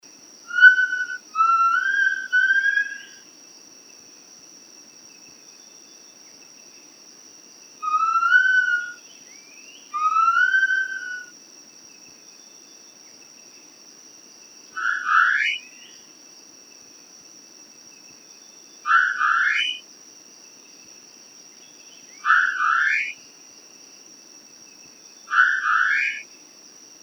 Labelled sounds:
Finsch's Rufous Thrush (Stizorhina finschi)
- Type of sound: song
- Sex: male
- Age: adult
- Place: Odumase Abrafo, Twifo, Central, Ghana
- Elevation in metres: 140
- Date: 1986-01-23 08:00